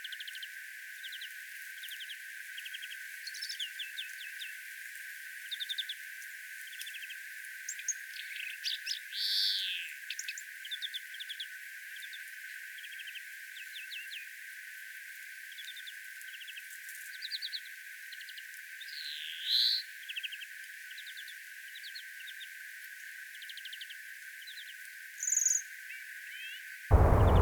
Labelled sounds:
European Greenfinch (Chloris chloris)
- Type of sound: song